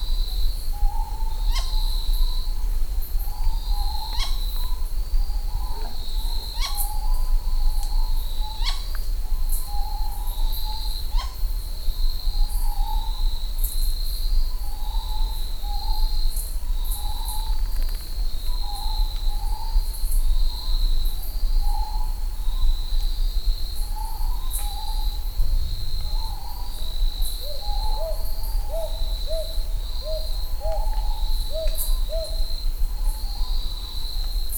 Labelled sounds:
Northern Boobook (Ninox japonica)
- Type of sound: song